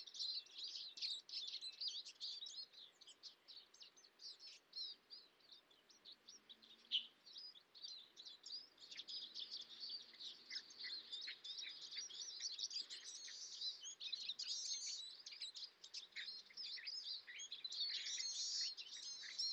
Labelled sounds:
Eurasian Siskin (Spinus spinus)
- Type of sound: song